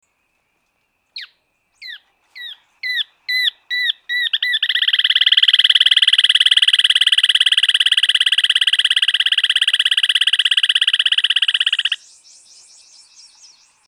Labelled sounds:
Brown-rumped Tapaculo (Scytalopus latebricola)
- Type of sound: song
- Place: San Lorenzo Ridge, Santa Marta Mountains, Colombia
- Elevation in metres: 2600
- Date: 2014-01-24 07:30
- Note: natural vocalization; song from a bird moving on the ground through chusquea bamboo